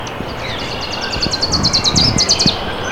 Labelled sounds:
Ovenbird (Seiurus aurocapilla)
- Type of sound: song
- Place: Ohio, Crane Creek SP, United States
- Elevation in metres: 175
- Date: 2007-04-26
- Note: Cut from longer recording; bird was observed giving this very odd song while it foraged on the ground